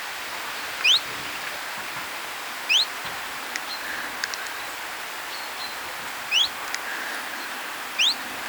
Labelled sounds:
Common Chiffchaff (Phylloscopus collybita)
- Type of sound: call
- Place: Gänsbrunnen, Thal District, Canton of Solothurn, Switzerland
- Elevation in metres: 950
- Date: 2015-10-10 12:00